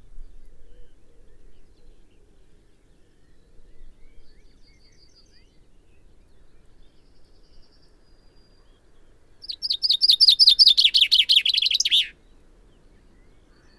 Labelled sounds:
Common Chaffinch (Fringilla coelebs)
- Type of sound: song